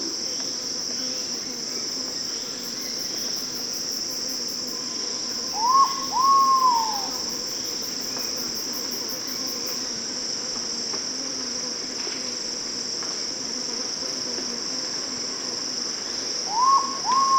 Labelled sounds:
Ivory-breasted Pitta (Pitta maxima)
- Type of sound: song